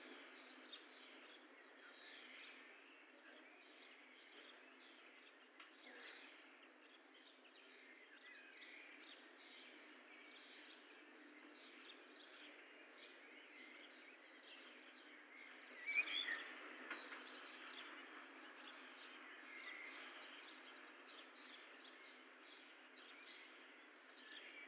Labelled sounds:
Common Blackbird (Turdus merula)
- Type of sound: song